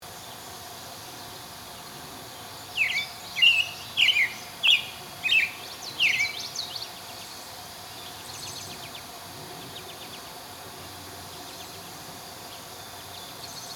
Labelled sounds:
American Robin (Turdus migratorius)
- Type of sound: song
- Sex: male
- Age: adult
- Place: Tama (near Burlington), Des Moines, Iowa, United States
- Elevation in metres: 220
- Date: 2023-07-19 08:30
- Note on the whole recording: About 20m away on edge of deciduous forest